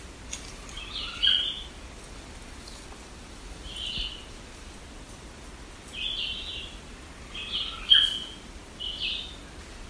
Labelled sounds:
Greyish Mourner (Rhytipterna simplex)
- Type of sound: song
- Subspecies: simplex
- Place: RPPN Gargaú, Santa Rita-PB, Paraíba, Brazil
- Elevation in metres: 30
- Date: 2022-12-20 07:00